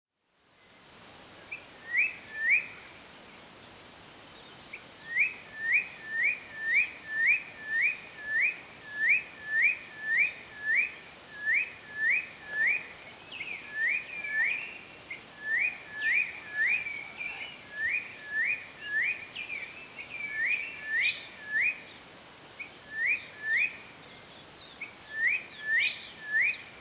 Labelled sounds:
Olive Bushshrike (Chlorophoneus olivaceus)
- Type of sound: song
- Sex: male
- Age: adult
- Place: H40, Mbona Private Nature Reserve, Karkloof, uMgungundlovu District Municipality, KwaZulu-Natal, South Africa
- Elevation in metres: 1400
- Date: 1991-10-19 08:05
- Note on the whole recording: A bird singing (one of a variety of different song phrases) from trees at edge of indigenous mistbelt forest; same individual as XC779400, XC779404, XC779417. Original analogue recording digitized. Minimal high pass filtering applied; normalized to -15dB